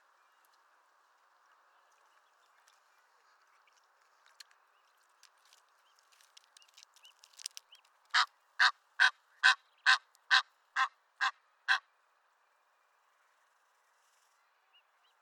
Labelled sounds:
Egyptian Goose (Alopochen aegyptiaca)